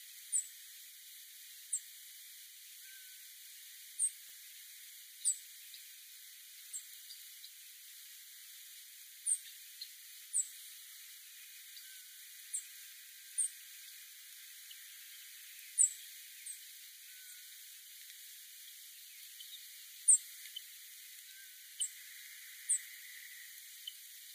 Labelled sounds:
Savannah Sparrow (Passerculus sandwichensis)
- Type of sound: call
- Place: Blythe, Riverside County, California, United States
- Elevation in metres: 90
- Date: 2020-04-01 08:30
- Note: Seet note